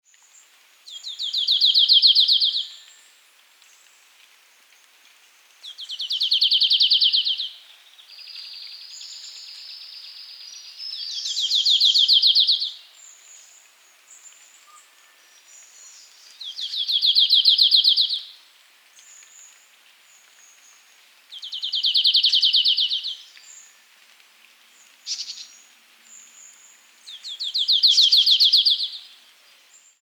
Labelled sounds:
Rand's Warbler (Randia pseudozosterops)
- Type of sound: song
- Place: Andasibe, Perinet, Toamasina, Madagascar
- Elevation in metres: 950
- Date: 2019-08-27